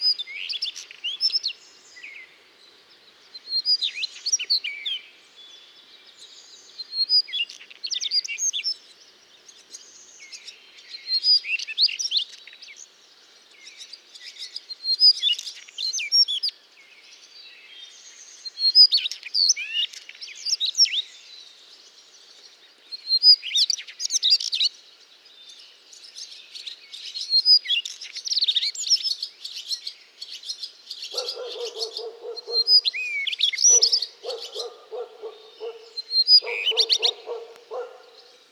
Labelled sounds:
Daurian Redstart (Phoenicurus auroreus)
- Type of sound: song
- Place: Road to Teplie Ozera, Irkutsk Oblast, Russian Federation
- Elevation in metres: 480
- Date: 2019-06-20 05:00